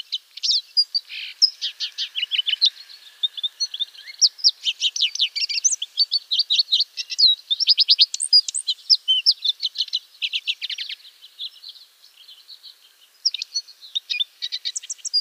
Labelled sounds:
Lawrence's Goldfinch (Spinus lawrencei)